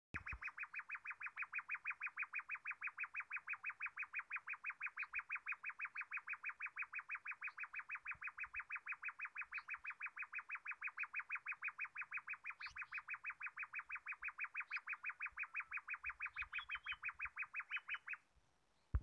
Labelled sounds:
Slender-tailed Nightjar (Caprimulgus clarus)
- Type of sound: song
- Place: kwakilusu, oloitoktok, Kenya
- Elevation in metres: 1400
- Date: 2017-10-25 18:40
- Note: a bird calling while flushing wings on top of a tree